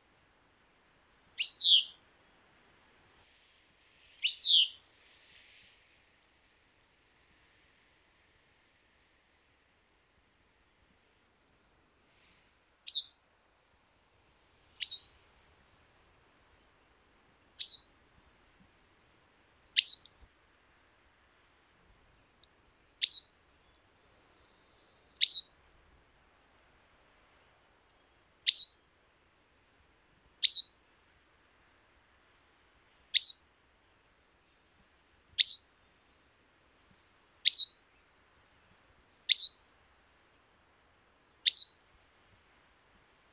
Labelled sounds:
Bicknell's Thrush (Catharus bicknelli)
- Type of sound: call